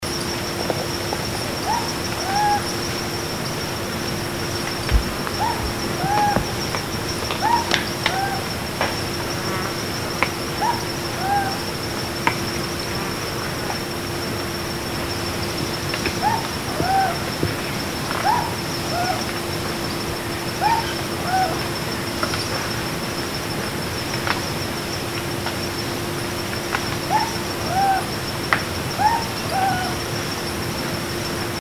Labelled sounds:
MacKinlay's Cuckoo-Dove (Macropygia mackinlayi)
- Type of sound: song
- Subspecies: arossi
- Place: Baranaigasi Ridge, Makira, Solomon Islands
- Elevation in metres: 900
- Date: 2006-11-30 07:55
- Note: Not seen. Tape ref. A 17-19, 31-32, 37